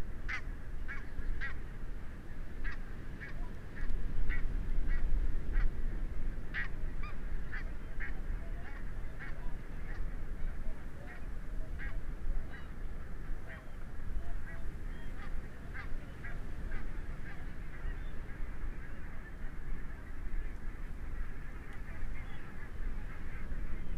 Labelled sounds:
Barnacle Goose (Branta leucopsis)